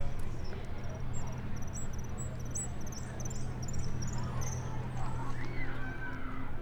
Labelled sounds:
Little Swift (Apus affinis)
- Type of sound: flight call
- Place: Chipiona, Cádiz, Andalucía, Spain
- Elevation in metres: 0
- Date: 2019-08-28 19:30